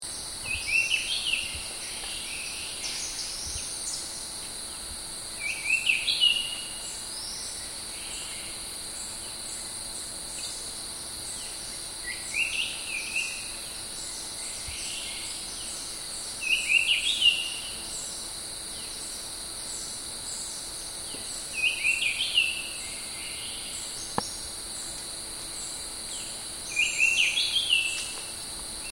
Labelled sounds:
Yellow-bellied Whistler (Pachycephala philippinensis)
- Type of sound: song
- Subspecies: apoensis
- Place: Mindanao; Zamboanga, Pasonanca Watershed Reserve, Cabonegro, Philippines
- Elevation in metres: 650
- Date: 2009-12-10
- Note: Previously published on AVoCet as AV10958. Certainty: 100%. ID determined by: not specifically indicated; recordist normally sees birds recorded and indicates if any question. GPS: estimate from Google Earth